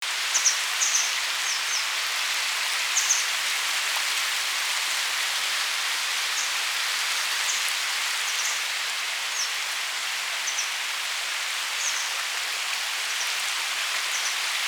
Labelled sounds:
Grey Wagtail (Motacilla cinerea)
- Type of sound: flight call
- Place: Borjomi Natonial Park, Georgia
- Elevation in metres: 950
- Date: 2013-05-11 14:30